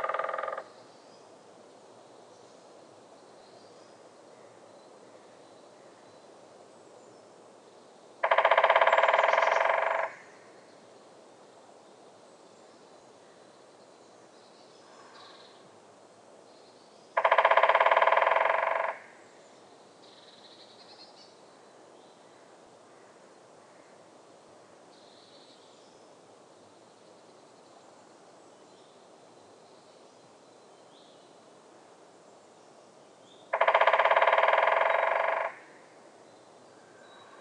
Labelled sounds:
White-backed Woodpecker (Dendrocopos leucotos)
- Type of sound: drumming